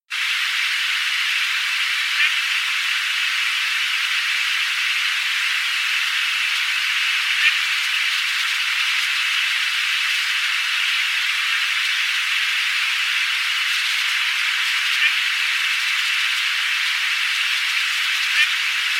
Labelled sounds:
Green-winged Teal (Anas carolinensis)
- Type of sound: call
- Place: Many Farms Lake, Navajo Indian Reservation, Apache County, Arizona, United States
- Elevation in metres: 1600
- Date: 2015-11-13 09:30
- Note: Small flock of birds along shoreline, one bird calling. Amplification, low and high pass filters used in Audacity